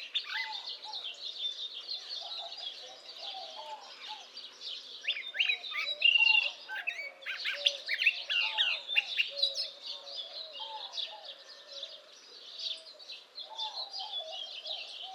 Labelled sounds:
Inca Dove (Columbina inca)